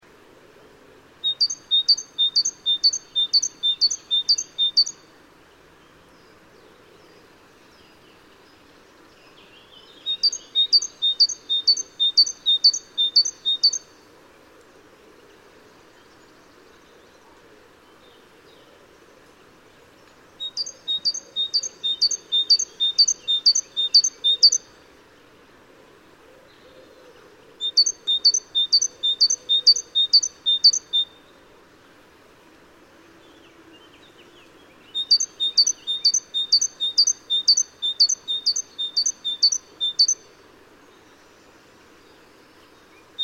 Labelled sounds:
Great Tit (Parus major)
- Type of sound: song
- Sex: male
- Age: adult
- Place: Abrera, El Baix Llobregat, Catalunya, Spain
- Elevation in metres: 100
- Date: 2021-03-14 09:00